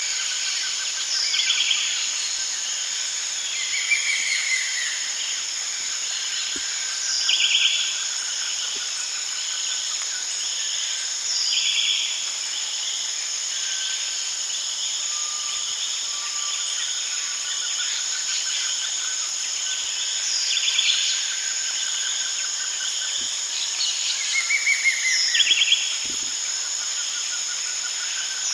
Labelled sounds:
Amazonian Barred Woodcreeper (Dendrocolaptes certhia)
- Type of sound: song
- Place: 'piste Armontabo', piste de Saut Maripa, Saint-Georges, French Guiana
- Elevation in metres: 90
- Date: 2019-01-26 08:00